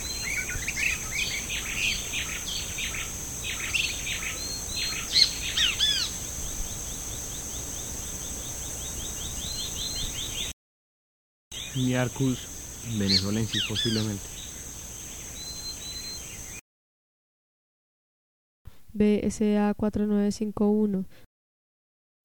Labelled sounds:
Great Kiskadee (Pitangus sulphuratus)